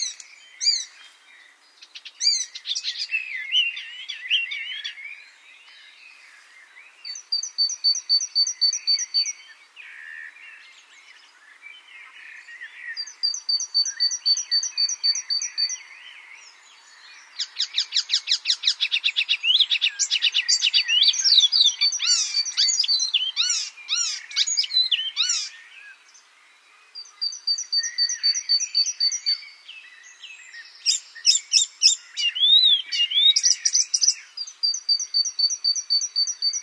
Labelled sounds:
Icterine Warbler (Hippolais icterina)
- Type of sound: song